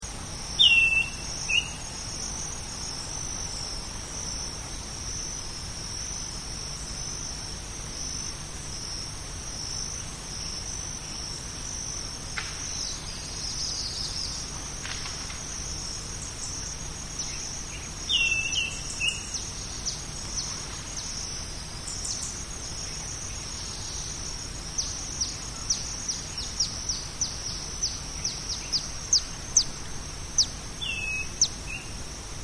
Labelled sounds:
Greenish Schiffornis (Schiffornis virescens)
- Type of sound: song
- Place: Parque do Zizo, Sao Paulo State, Brazil
- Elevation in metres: 630
- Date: 2005-11-18 12:20